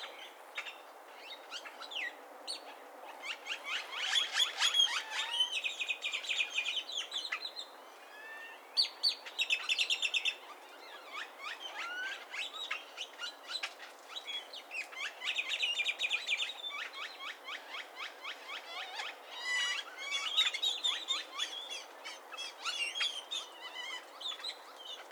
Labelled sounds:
Great-tailed Grackle (Quiscalus mexicanus)